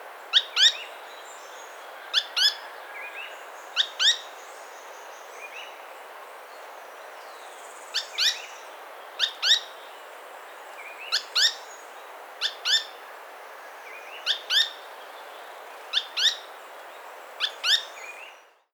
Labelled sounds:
Azara's Spinetail (Synallaxis azarae)
- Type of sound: song
- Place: Ibagué, Tolima, Colombia
- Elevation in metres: 2000
- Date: 2020-07-22 07:30